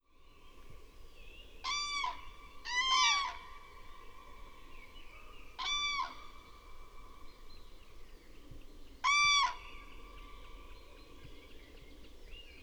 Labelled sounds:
Common Crane (Grus grus)
- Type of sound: call
- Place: Vithatten, Skellefteå, Västerbottens län, Sweden
- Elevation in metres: 320
- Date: 2019-05-20 20:00